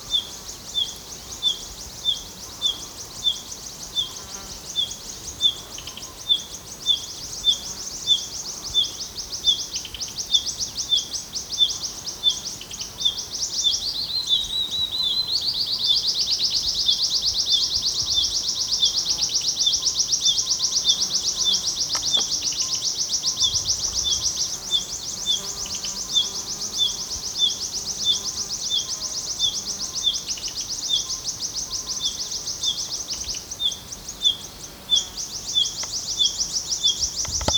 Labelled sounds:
Green-backed Flycatcher (Ficedula elisae)
- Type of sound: call